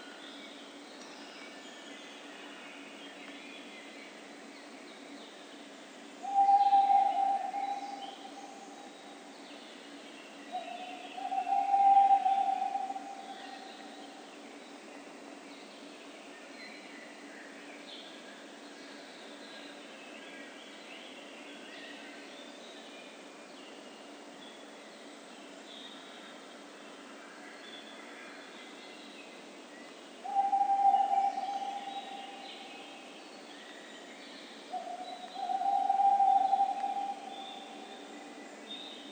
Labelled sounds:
Tawny Owl (Strix aluco)
- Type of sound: song